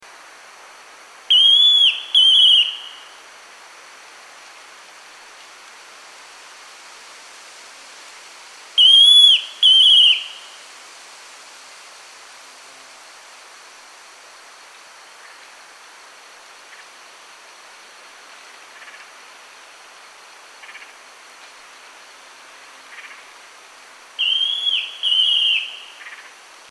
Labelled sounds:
Montane Nightjar (Caprimulgus poliocephalus)
- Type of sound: flight call
- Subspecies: guttifer
- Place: Chelinda Campground, Nyika National Park, Rumphi, Northern Region, Malawi
- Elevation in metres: 2300
- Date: 2015-12-01 19:20
- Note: Probably the same individual as XC364653